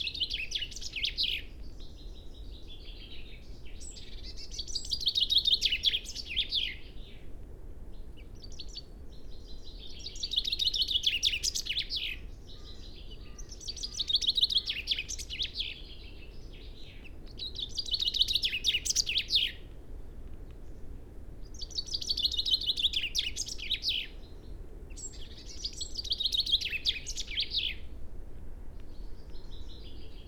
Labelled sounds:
Common Chaffinch (Fringilla coelebs)